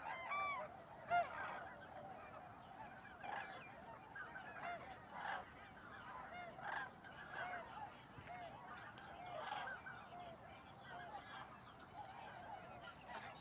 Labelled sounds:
Tundra Swan (Cygnus columbianus)
- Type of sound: call